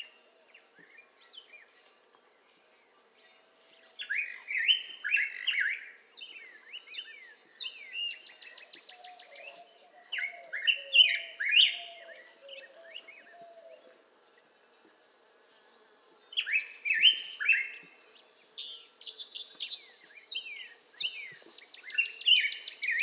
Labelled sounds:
Yellow Grosbeak (Pheucticus chrysopeplus)